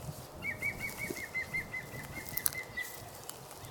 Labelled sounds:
European Green Woodpecker (Picus viridis)
- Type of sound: call
- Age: adult
- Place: Décines-Charpieu, Rhône, Auvergne-Rhône-Alpes, France
- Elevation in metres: 180
- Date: 2021-03-13 08:00